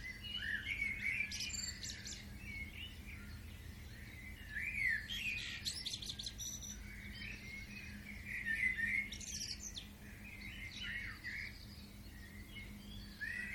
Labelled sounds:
Common Blackbird (Turdus merula)
- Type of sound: song